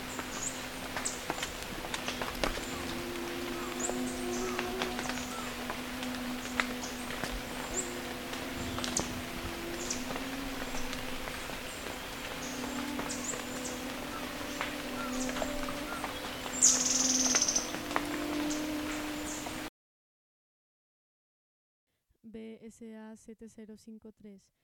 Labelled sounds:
Cinnamon Flycatcher (Pyrrhomyias cinnamomeus)